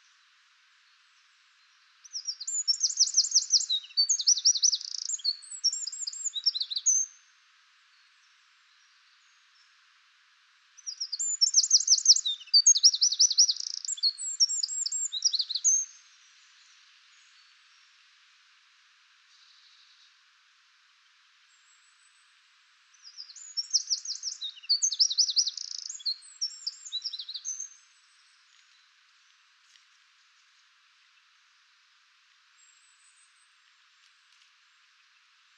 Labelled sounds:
Eurasian Wren (Troglodytes troglodytes)
- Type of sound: song